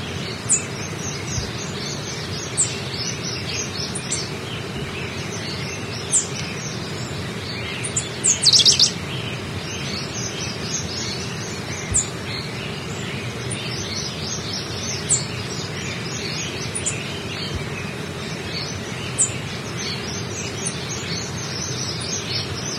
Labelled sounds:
Pale-headed Brushfinch (Atlapetes pallidiceps)
- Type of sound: song